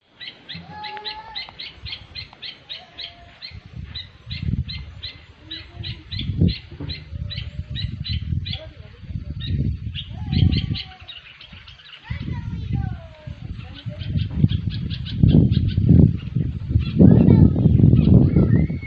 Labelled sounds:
Dark-capped Bulbul (Pycnonotus tricolor)
- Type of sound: alarm call
- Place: Mandegee farm, oloitoktok, Kenya
- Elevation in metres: 1500
- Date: 2022-04-28 17:28
- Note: cause of alarm not known